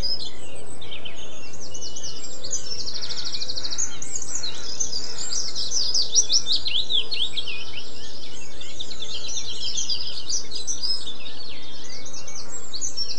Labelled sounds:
Willow Warbler (Phylloscopus trochilus)
- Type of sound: song